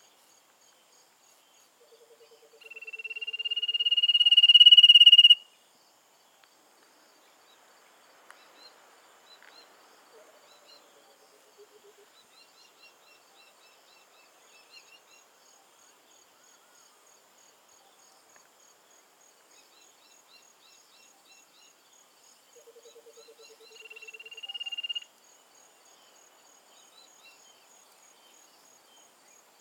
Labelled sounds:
Trilling Cisticola (Cisticola woosnami)
- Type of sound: song